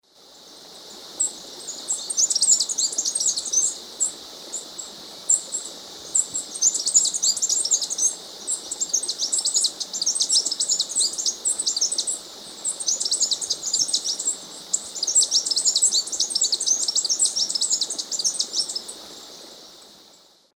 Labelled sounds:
Blue-backed Conebill (Conirostrum sitticolor)
- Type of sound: song
- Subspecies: sitticolor
- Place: Azuay: upper Gualaceo-Limón road, Ecuador
- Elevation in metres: 2950